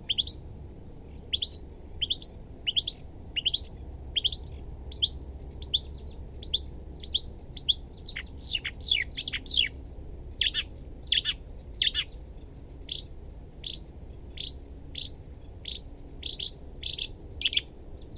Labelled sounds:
Marsh Warbler (Acrocephalus palustris)
- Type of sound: song